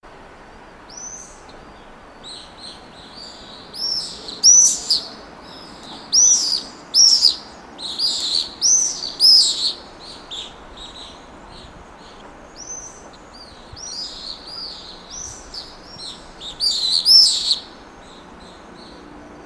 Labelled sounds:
Pallid Swift (Apus pallidus)
- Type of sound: call, flight call
- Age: adult
- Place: Arrondissement de Nîmes (near Le Grau-du-Roi), Gard, Occitanie, France
- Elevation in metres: 0
- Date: 2020-09-16 20:18